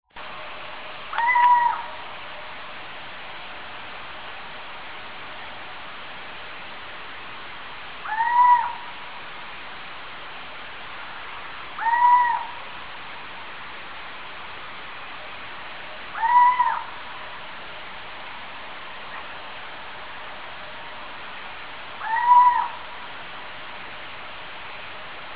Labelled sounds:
Little Owl (Athene noctua)
- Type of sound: song
- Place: Strelcha, Strelcha, Pazardzik, Bulgaria
- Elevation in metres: 480
- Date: 2014-06-25 00:22